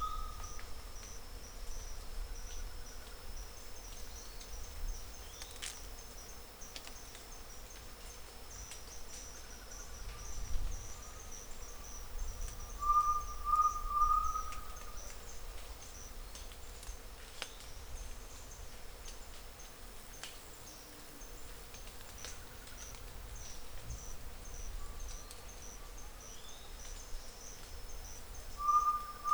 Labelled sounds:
Undulated Tinamou (Crypturellus undulatus)
- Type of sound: song